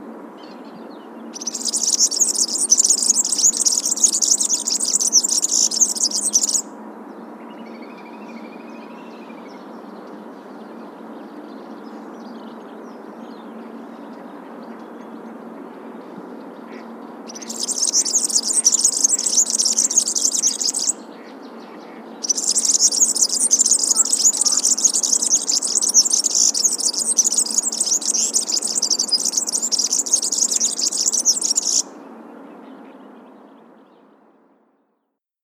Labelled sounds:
European Serin (Serinus serinus)
- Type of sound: song